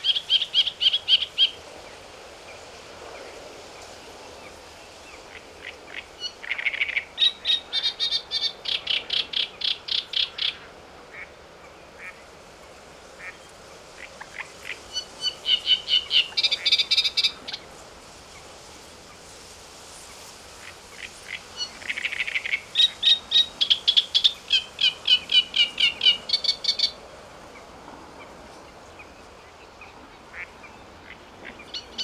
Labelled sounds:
Great Reed Warbler (Acrocephalus arundinaceus)
- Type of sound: song